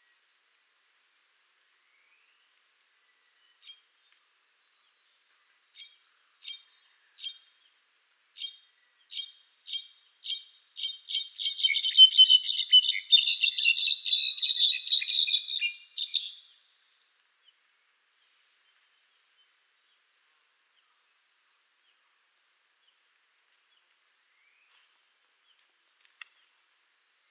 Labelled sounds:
Brown-backed Solitaire (Myadestes occidentalis)
- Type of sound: song